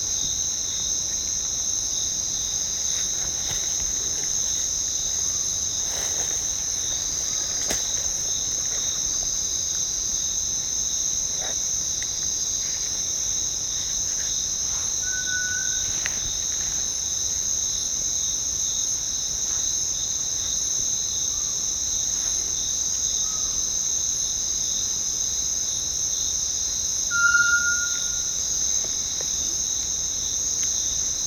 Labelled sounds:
Thicket Tinamou (Crypturellus cinnamomeus)
- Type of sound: song